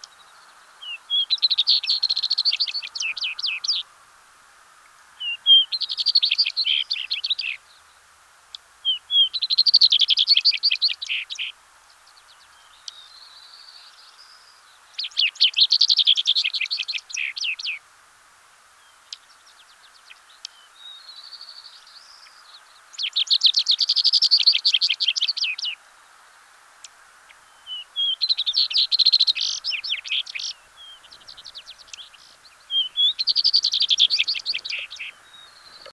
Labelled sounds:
Vesper Sparrow (Pooecetes gramineus)
- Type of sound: song